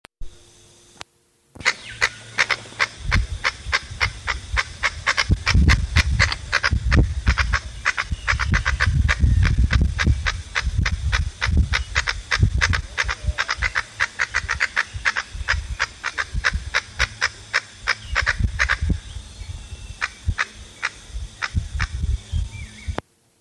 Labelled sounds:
Ivory-billed Aracari (Pteroglossus azara)
- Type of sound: song
- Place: Allpahuayo-Mishana Reserve, Loreto, Peru
- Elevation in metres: 100
- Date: 2006-02-16